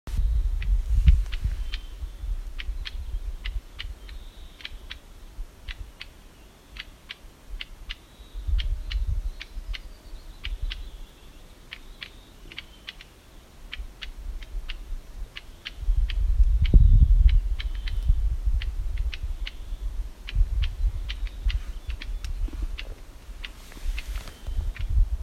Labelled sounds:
Bluethroat (Luscinia svecica)
- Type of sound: call
- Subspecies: svecica
- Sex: female
- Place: Raurejaure, Sorsele Municipality, Västerbottens län, Sweden
- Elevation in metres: 850
- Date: 2021-07-01 07:30
- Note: The bird was sitting in the top of a birch tree. Another bluethroat was calling in the background